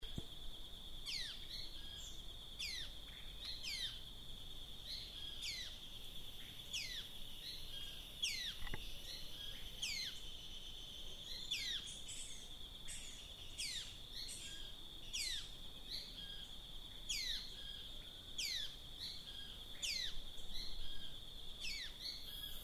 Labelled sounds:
Stripe-breasted Spinetail (Synallaxis cinnamomea)
- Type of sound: call, song
- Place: Reserva Forestal Protectora (RFP) Cerro de Quininí, Tibacuy, Cundinamarca, Colombia
- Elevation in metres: 1700
- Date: 2014-01-11 07:00